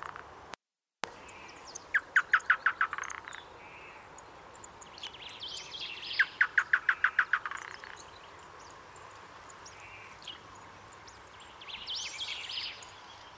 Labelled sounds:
Chotoy Spinetail (Schoeniophylax phryganophilus)
- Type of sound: song